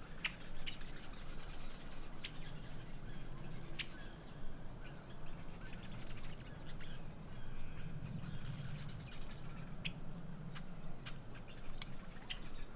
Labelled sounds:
Red-winged Blackbird (Agelaius phoeniceus)